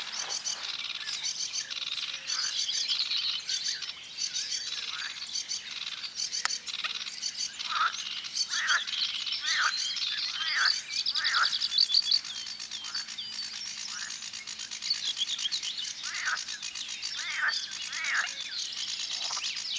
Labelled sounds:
Sedge Warbler (Acrocephalus schoenobaenus)
- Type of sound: flight call, song
- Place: Uckermark (near Schwedt/Oder), Gryfino County, Brandenburg, Germany
- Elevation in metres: 0
- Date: 2016-05-27 07:30